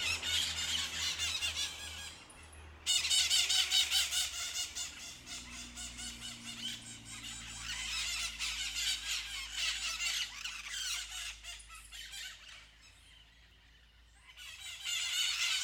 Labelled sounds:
Finsch's Parakeet (Psittacara finschi)
- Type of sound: call